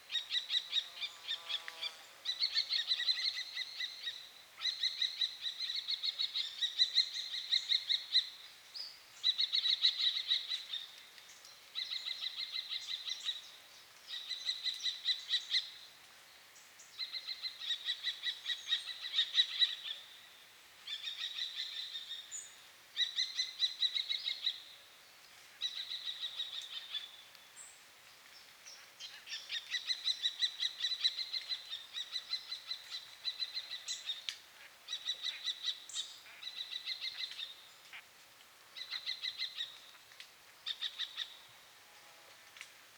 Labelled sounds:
Common Kestrel (Falco tinnunculus)